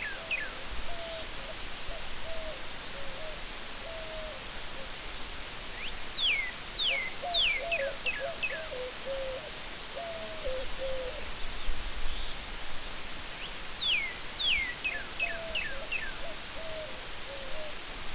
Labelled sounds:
Northern Cardinal (Cardinalis cardinalis)
- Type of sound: song